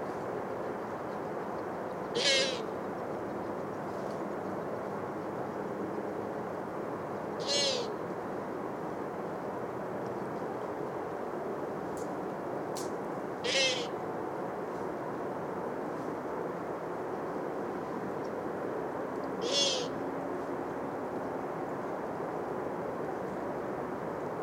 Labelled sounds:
Long-eared Owl (Asio otus)